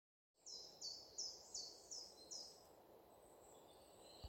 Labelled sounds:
Common Chiffchaff (Phylloscopus collybita)
- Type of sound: song
- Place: San Giovanni in Fiore, Provincia di Cosenza, Calabria, Italy
- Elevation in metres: 1200
- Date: 2020-06-06 16:00